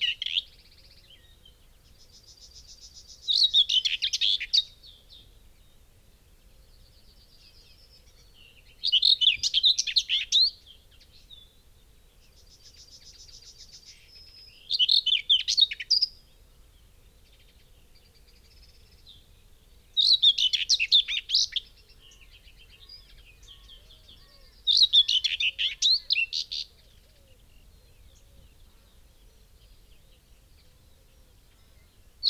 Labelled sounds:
Common Whitethroat (Curruca communis)